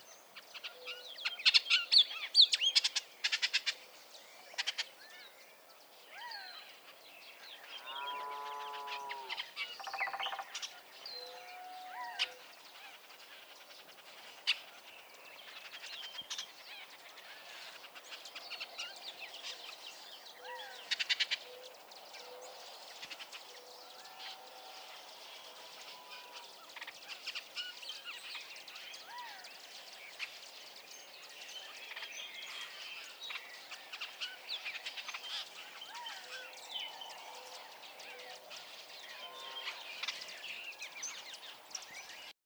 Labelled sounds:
Bullock's Oriole (Icterus bullockii)